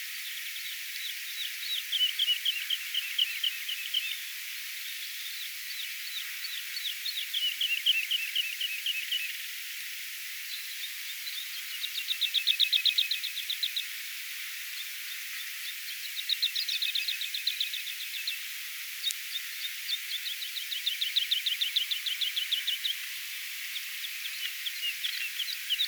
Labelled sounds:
Woodlark (Lullula arborea)
- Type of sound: song